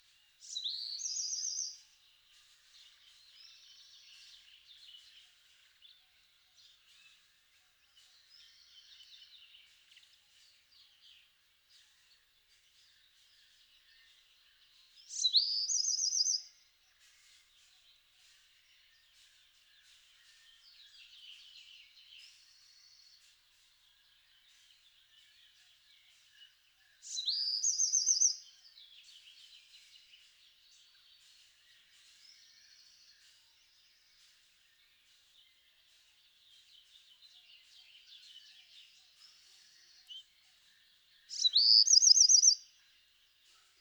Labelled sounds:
Bewick's Wren (Thryomanes bewickii)
- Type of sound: song
- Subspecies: mexicanus
- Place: San agustin Etla, Pequeña colina, Mexico
- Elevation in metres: 1700
- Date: 2020-04-05 08:00